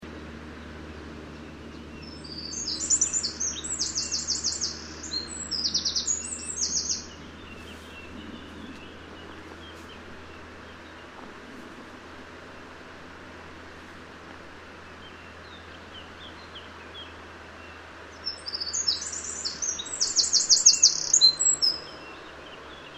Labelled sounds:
Eurasian Wren (Troglodytes troglodytes)
- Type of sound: song
- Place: Fageda de la Grevolosa, Osona, Catalunya, Spain
- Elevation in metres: 1000
- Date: 2020-07-14 09:30